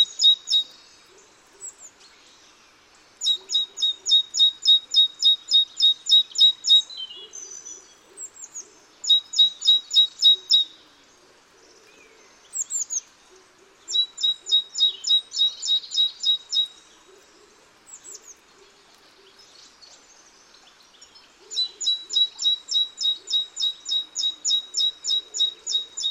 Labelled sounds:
Great Tit (Parus major)
- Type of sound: song